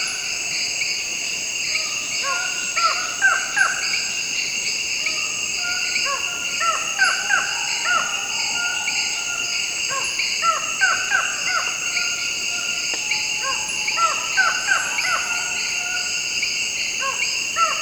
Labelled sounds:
Lined Forest Falcon (Micrastur gilvicollis)
- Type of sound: call